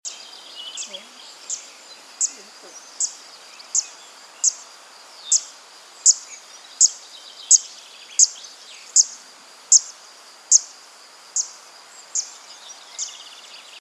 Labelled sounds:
Zitting Cisticola (Cisticola juncidis)
- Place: Alvega, Abrantes, Portugal
- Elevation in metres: 200
- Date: 2012-04-28 10:00